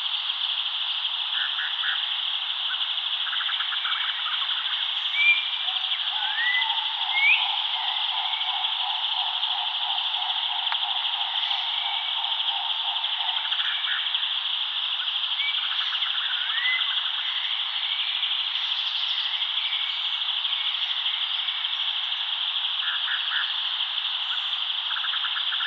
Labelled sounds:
Tanzanian Illadopsis (Illadopsis distans)